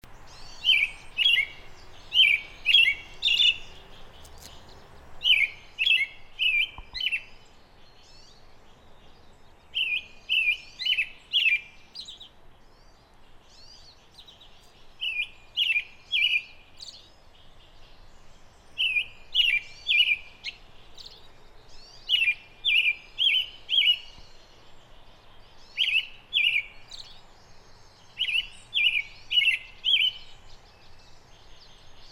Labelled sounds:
American Robin (Turdus migratorius)
- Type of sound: song
- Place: Swan Lake, Victoria, Vancouver Island, BC, Canada
- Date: 2013-03-31 08:18